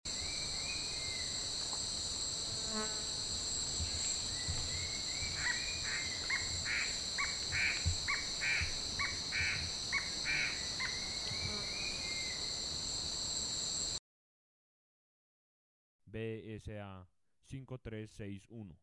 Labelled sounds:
Grey Antbird (Cercomacra cinerascens)